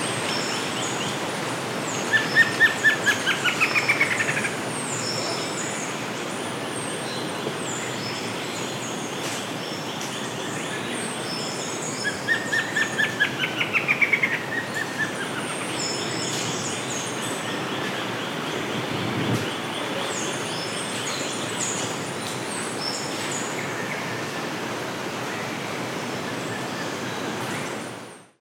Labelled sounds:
Plain Antvireo (Dysithamnus mentalis)
- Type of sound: song